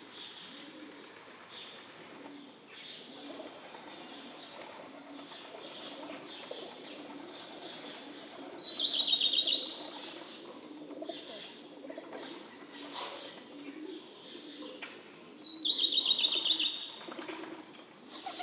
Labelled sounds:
Common Redstart (Phoenicurus phoenicurus)